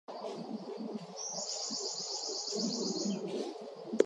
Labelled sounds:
Olive-backed Sunbird (Cinnyris jugularis)
- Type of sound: song
- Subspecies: rhizophorae
- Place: Dan Zhou Shi, Hainan, China
- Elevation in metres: 50
- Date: 2021-03-12 12:05